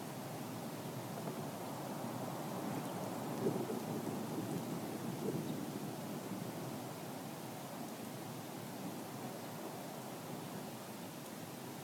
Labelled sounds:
Eurasian Tree Sparrow (Passer montanus)
- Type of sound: call